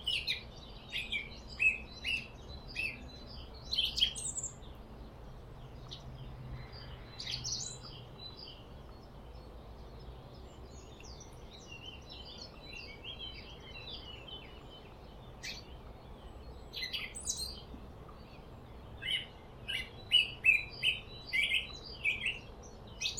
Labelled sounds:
Song Thrush (Turdus philomelos)
- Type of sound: song